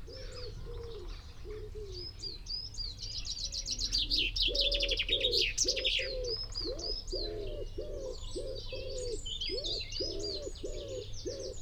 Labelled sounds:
Common Chaffinch (Fringilla coelebs)
- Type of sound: song